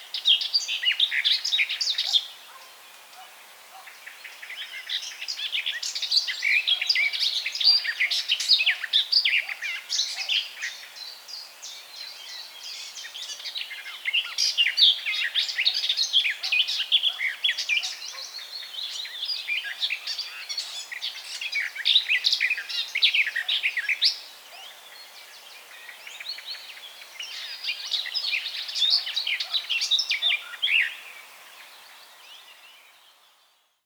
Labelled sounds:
Garden Warbler (Sylvia borin)
- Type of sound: song